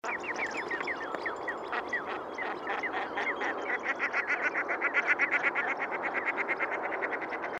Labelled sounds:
Common Shelduck (Tadorna tadorna)
- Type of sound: display
- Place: Rainham Marshes RPSB, Essex, England, United Kingdom
- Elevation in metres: 0
- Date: 2016-04-17 09:00